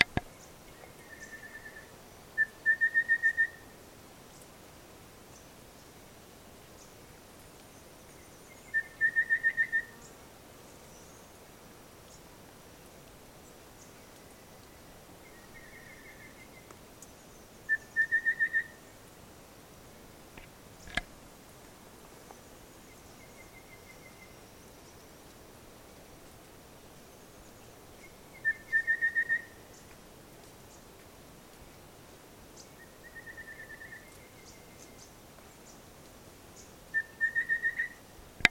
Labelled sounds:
Golden Babbler (Cyanoderma chrysaeum)
- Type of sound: call
- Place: Pahompok National Park, Fang, Chiang Mai, Thailand
- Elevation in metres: 900
- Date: 2013-11-24 12:00